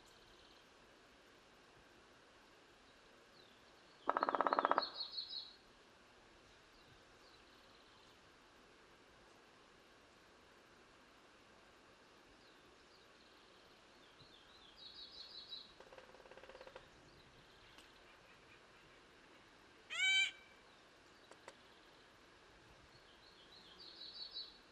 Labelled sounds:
Acorn Woodpecker (Melanerpes formicivorus)